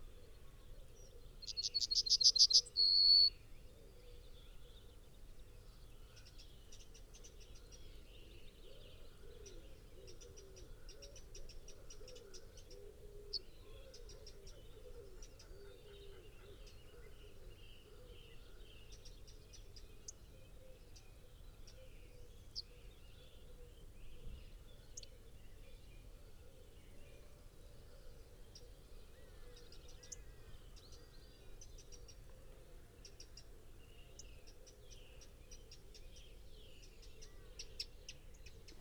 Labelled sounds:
Yellowhammer (Emberiza citrinella)
- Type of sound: song